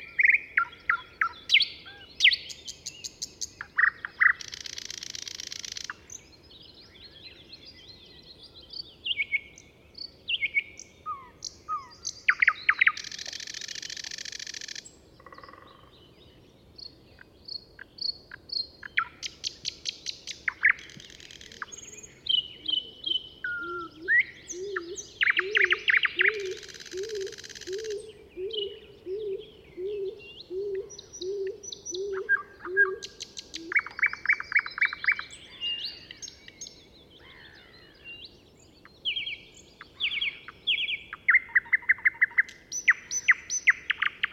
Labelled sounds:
Thrush Nightingale (Luscinia luscinia)
- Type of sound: song